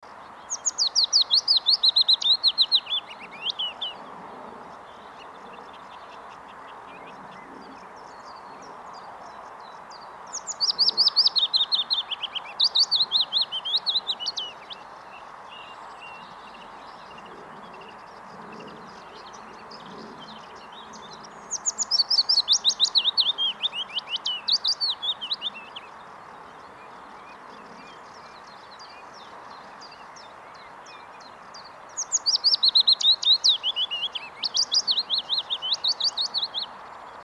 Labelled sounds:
Willow Warbler (Phylloscopus trochilus)
- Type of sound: Song
- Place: Rammey Marsh, Enfield, United Kingdom
- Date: 2012-06-02 07:45